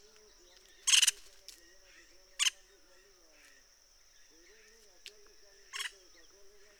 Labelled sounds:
Pale-billed Woodpecker (Campephilus guatemalensis)
- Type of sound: call
- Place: Benito Juarez Park (near San Pedro Huamelula), San Pedro Huamelula, Oaxaca, Mexico
- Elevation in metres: 80
- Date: 2013-07-31 14:51